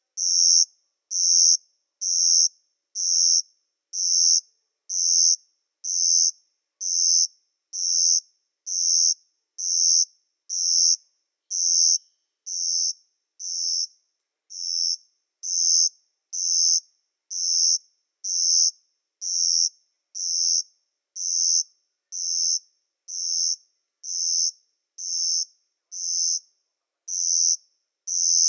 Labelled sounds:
Baikal Bush Warbler (Locustella davidi)
- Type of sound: song
- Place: Irkutsky District, Irkutskaya oblast, Russian Federation
- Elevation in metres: 550
- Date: 2019-06-17 21:00